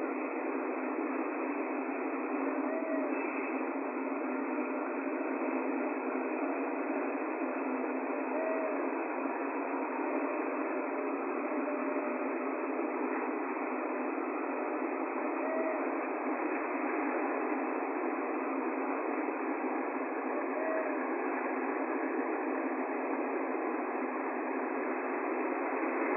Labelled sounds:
Eurasian Collared Dove (Streptopelia decaocto)